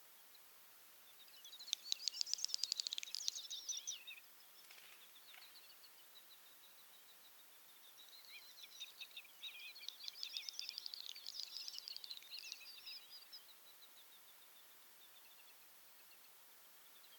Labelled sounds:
Great Snipe (Gallinago media)
- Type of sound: song